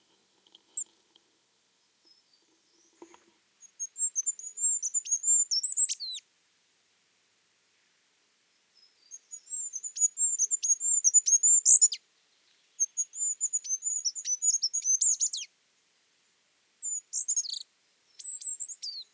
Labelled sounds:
Goldcrest (Regulus regulus)